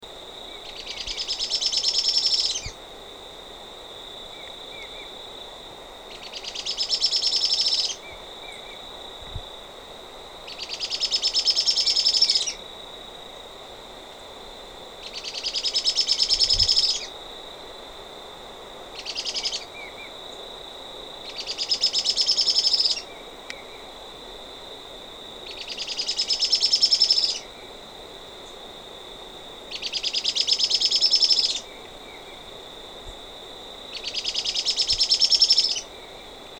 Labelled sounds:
Puna Thistletail (Asthenes helleri)
- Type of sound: song
- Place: Wayquechas, Manu Road, Cusco, Peru
- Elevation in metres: 2900
- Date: 2015-06-08 15:30
- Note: Between Tangara and Canopy trails (split)